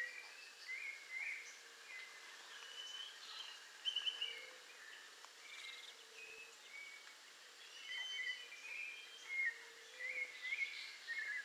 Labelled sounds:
Hauxwell's Thrush (Turdus hauxwelli)